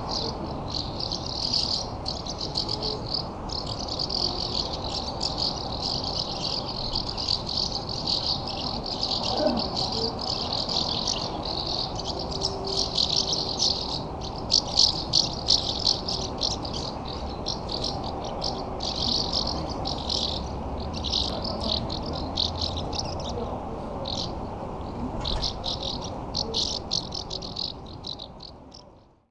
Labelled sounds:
Common House Martin (Delichon urbicum)
- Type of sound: call